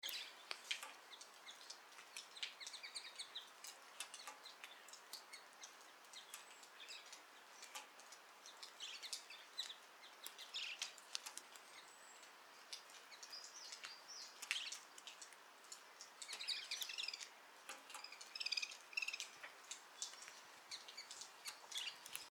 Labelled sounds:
White-throated Laughingthrush (Pterorhinus albogularis)
- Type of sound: call
- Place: Yanzi Ya, Hubei Province Shen Nongjia NR, China
- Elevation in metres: 1900
- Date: 2021-05-14 15:33